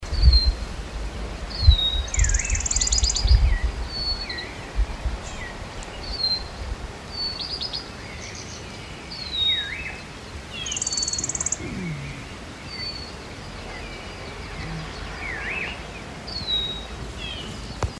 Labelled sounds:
Golden-naped Finch (Pyrrhoplectes epauletta)
- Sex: female
- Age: adult
- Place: Dungdungneysa, Wangdue Phodrang, Bhutan
- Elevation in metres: 3400
- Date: 2021-05-12 09:30